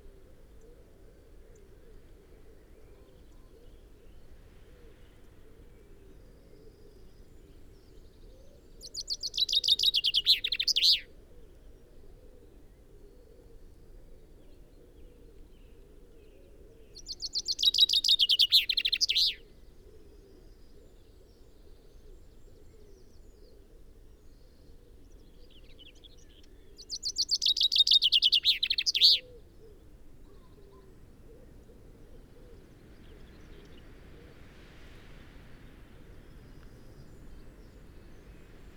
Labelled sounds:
Common Chaffinch (Fringilla coelebs)
- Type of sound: song